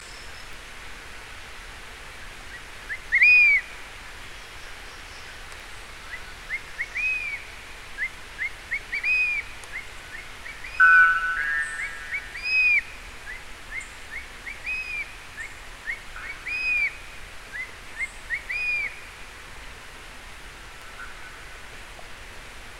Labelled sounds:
Black Hawk-Eagle (Spizaetus tyrannus)
- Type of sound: call
- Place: Upper escalera, Bolivar, Venezuela
- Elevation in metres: 1000
- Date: 2002-07-27 11:00
- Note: ID certainty 100%. (Archiv. tape 154 side B track 14 seq. B)